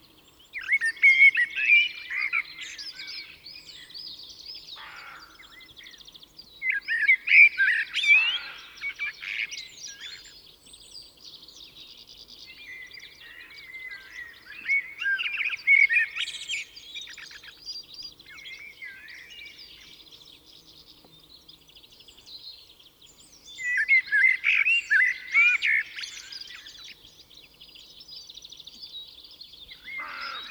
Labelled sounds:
Common Blackbird (Turdus merula)
- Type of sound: song